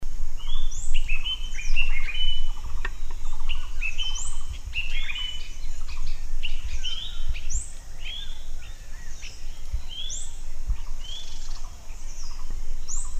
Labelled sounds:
Ashy Bulbul (Hemixos flavala)
- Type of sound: song
- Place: Digboi Oilfields, Assam, India
- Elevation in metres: 240
- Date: 2011-04-09 09:15
- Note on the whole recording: [this sounds very much like Black-crested Bulbul and I am going to have to verify the ID!]